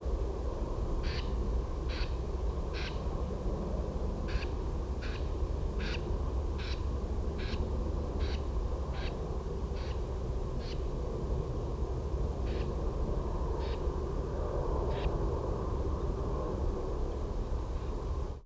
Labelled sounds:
Common Snipe (Gallinago gallinago)
- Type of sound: flight call, nocturnal flight call
- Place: Knockabbey, Louth, County Louth, Ireland
- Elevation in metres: 40
- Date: 2023-01-05 02:00